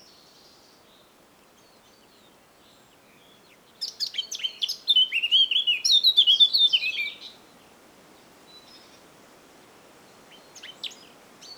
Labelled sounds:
Eurasian Blackcap (Sylvia atricapilla)
- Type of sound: song